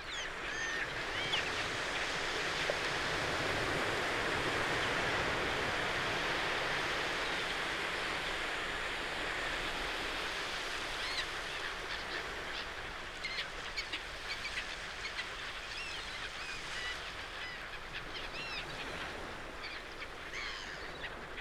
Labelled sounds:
Black-headed Gull (Chroicocephalus ridibundus)
- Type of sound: call